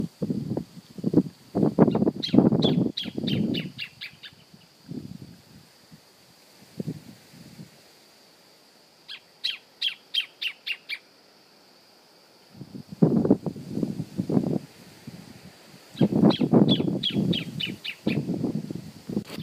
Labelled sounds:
Greater Thornbird (Phacellodomus ruber)
- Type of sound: song
- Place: Provincia de Andrés Ibáñez, Santa Cruz, Bolivia
- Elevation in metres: 460
- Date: 2015-12-11 07:30